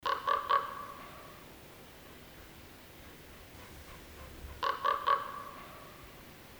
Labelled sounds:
Northern Raven (Corvus corax)
- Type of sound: call
- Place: Furnes, Hosbjor, county of Hedmark, Norway
- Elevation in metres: 470
- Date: 2012-09-21
- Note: wing sound from acrobatic diving